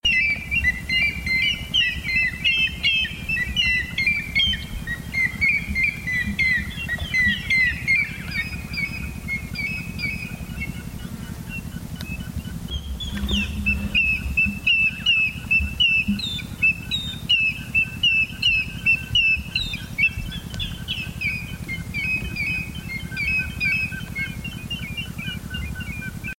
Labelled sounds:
African Grey Hornbill (Lophoceros nasutus)
- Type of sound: call
- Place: Borakalalo, North West, South Africa
- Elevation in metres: 1000
- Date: 2015-09-18 12:00
- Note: Bird calling from a large tree in early spring